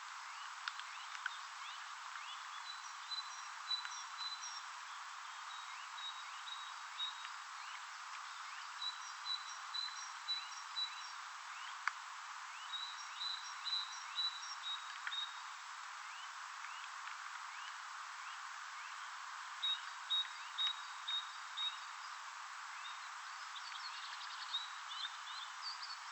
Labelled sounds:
Great Tit (Parus major)
- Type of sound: call